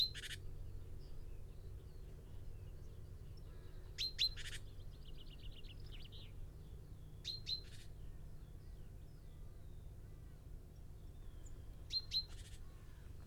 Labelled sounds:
Great Tit (Parus major)
- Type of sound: call
- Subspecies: newtoni
- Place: Ryedale District (near Helperthorpe), North Yorkshire, England, United Kingdom
- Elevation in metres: 80
- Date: 2018-03-25 07:48